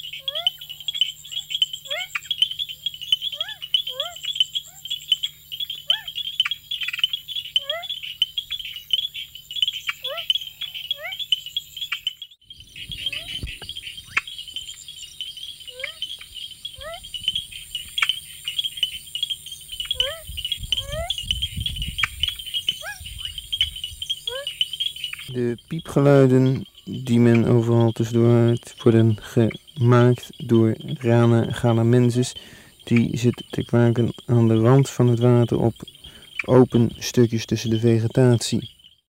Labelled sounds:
Galam white-lipped frog (Hylarana galamensis)